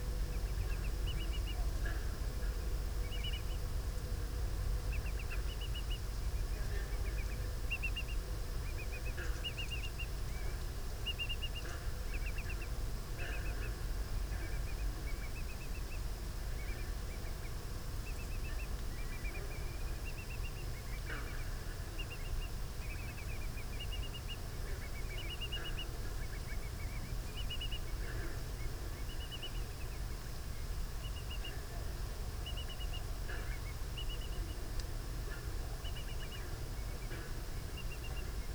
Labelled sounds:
Hudsonian Whimbrel (Numenius hudsonicus)
- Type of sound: nocturnal flight call
- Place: Township Of Cavan Monaghan (near Millbrook), Peterborough County, Ontario, Canada
- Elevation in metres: 260
- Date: 2022-07-28 03:00
- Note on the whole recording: Whimbrels recorded at 2:45 a.m. (this entry) and 4:10 a.m. (separate entry) so two separate flocks separated by 85 minutes. Birds were audible for well over 3 minutes so perhaps a large, high-flying flock flying into the wind (winds were out of he north that night)